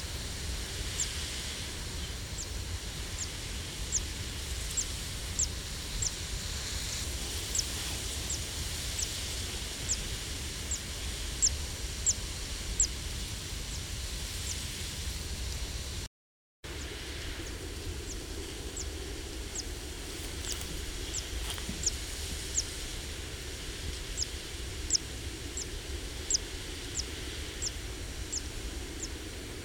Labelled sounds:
Zitting Cisticola (Cisticola juncidis)
- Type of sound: song